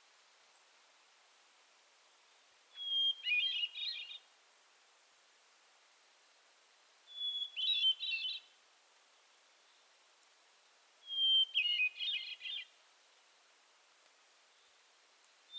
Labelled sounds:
Hermit Thrush (Catharus guttatus)
- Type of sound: song